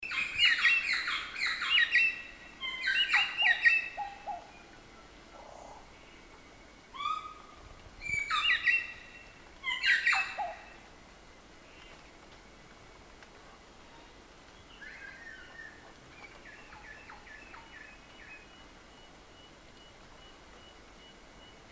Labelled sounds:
Belford's Melidectes (Melidectes belfordi)
- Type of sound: call
- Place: Kumul Lodge, Enga province, Papua New Guinea
- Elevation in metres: 2750
- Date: 2009-08-07 18:30